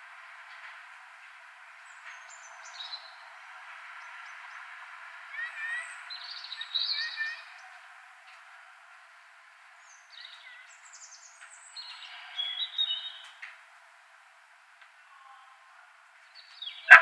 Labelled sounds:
European Robin (Erithacus rubecula)
- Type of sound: song